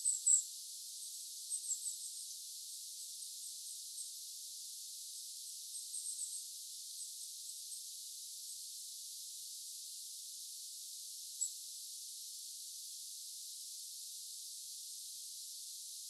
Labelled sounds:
Goldcrest (Regulus regulus)
- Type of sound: call